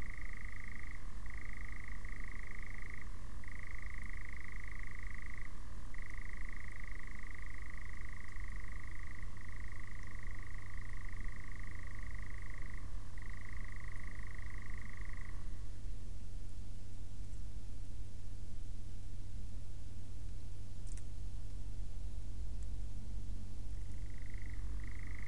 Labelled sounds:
European Nightjar (Caprimulgus europaeus)
- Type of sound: song